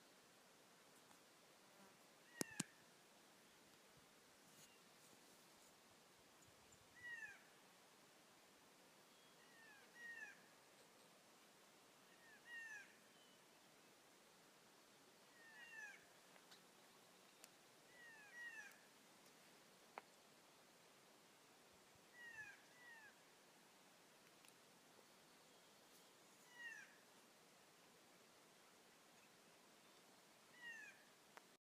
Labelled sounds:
Clark's Nutcracker (Nucifraga columbiana)
- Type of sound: call